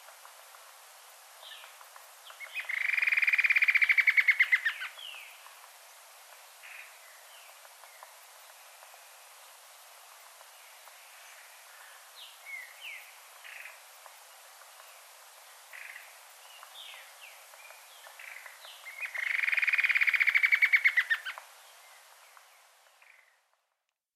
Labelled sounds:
Black-capped Antwren (Herpsilochmus atricapillus)
- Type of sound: song